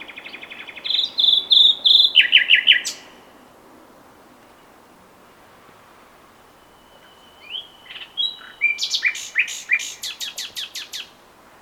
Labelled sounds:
Common Nightingale (Luscinia megarhynchos)
- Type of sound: song